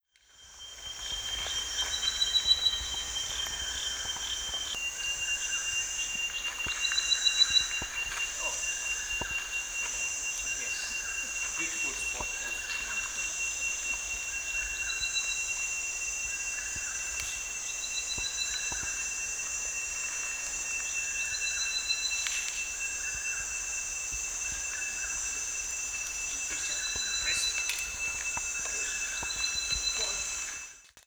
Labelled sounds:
Ituri Batis (Batis ituriensis)
- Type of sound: song
- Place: Budongo forest, Royal Mile, Bujenje (near Masindi), Masindi, Western Region, Uganda
- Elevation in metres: 1100
- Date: 2018-03-05 09:00
- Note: Bird called from the tree top